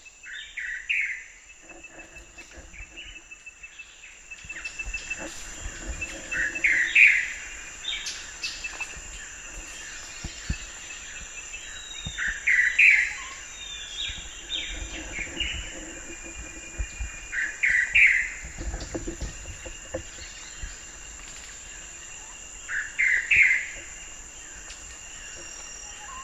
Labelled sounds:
Yellow-bearded Greenbul (Criniger olivaceus)
- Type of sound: song